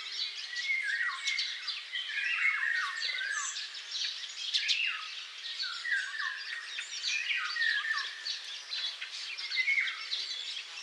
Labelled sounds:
Eurasian Golden Oriole (Oriolus oriolus)
- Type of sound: song